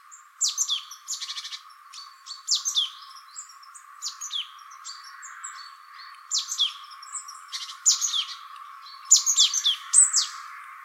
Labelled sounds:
Marsh Tit (Poecile palustris)
- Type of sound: call